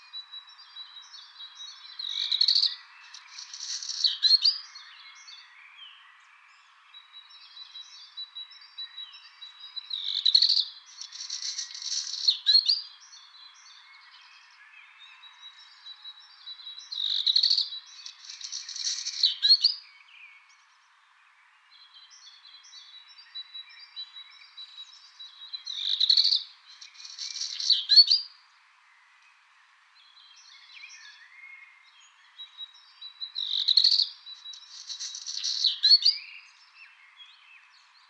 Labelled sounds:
Black Redstart (Phoenicurus ochruros)
- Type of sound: song
- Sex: male
- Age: adult
- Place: Centre boug de Hauteville-sur-Mer, Manche, Normandie, France
- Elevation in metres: 20
- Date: 2024-03-31 07:42